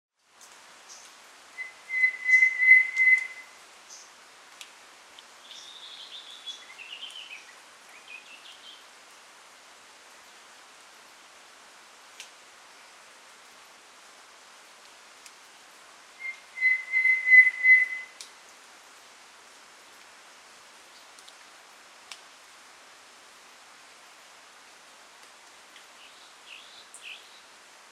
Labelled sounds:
Black Pitohui (Melanorectes nigrescens)
- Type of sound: call
- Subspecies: meeki
- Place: Bilbilokabip, Ok Tedi headwaters, Western Province, Papua New Guinea
- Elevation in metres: 1800
- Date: 2013-02-19 15:20